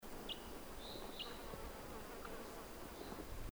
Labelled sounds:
Red Crossbill (Loxia curvirostra)
- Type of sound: flight call
- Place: Crest Trail, Chiricahua Mountains, United States
- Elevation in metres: 2600
- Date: 2012-10-16 09:11
- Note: like Type 6, but a little odd, more like a "U" with a little tail off the left bottom, as in a number of 2012 recordings